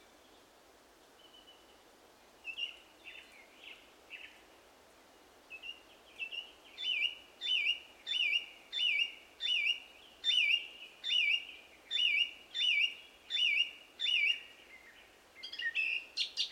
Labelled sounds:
Song Thrush (Turdus philomelos)
- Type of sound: dawn song
- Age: adult
- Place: Panczarewo (near Kokalyane), Sofia, Sofia City Province, Bulgaria
- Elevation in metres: 700
- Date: 2021-05-19 05:00
- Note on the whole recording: Hello, BirdNet says "Turdus philomelos". Someone to confirm? Thanks! Recorder: Zoom H4n Pro Editing: Audacity (high-pass filter, sound normalized to -3dB)